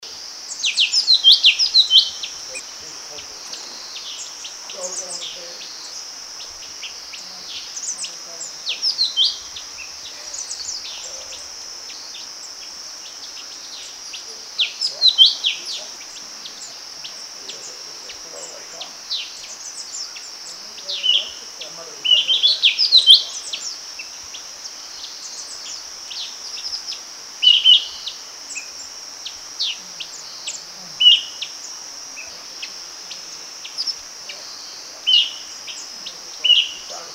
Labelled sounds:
Lesser Racket-tailed Drongo (Dicrurus remifer)
- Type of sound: song
- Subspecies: tectirostris
- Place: Narphung, Trashigang, Bhutan
- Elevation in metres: 2100
- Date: 2012-11-21 08:30